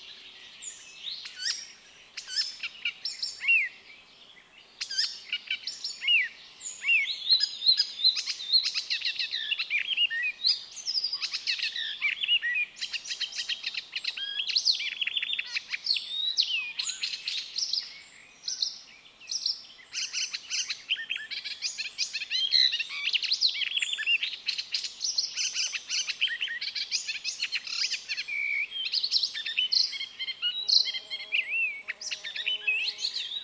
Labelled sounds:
Icterine Warbler (Hippolais icterina)
- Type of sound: song